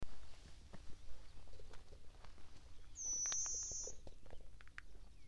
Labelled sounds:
Pale Rockfinch (Carpospiza brachydactyla)
- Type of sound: song
- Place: Fars Province, Iran
- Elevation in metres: 1600
- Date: 2019-04-19 07:49